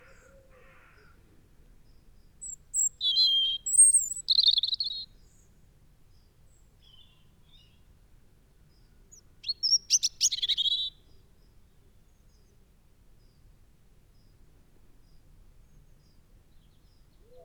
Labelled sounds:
European Robin (Erithacus rubecula)
- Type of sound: song
- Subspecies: melophilus
- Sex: male
- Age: adult
- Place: Ryedale District (near Helperthorpe), North Yorkshire, England, United Kingdom
- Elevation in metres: 80
- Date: 2021-01-31 08:26